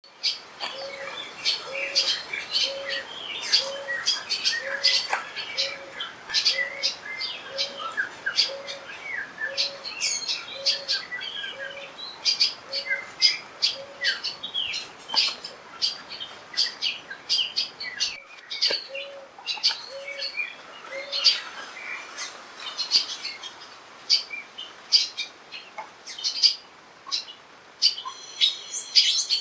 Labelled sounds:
Silver-beaked Tanager (Ramphocelus carbo)
- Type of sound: song
- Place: Estreito, Maranhão Fazenda Posse, Brazil
- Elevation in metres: 300
- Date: 2018-07-13 11:42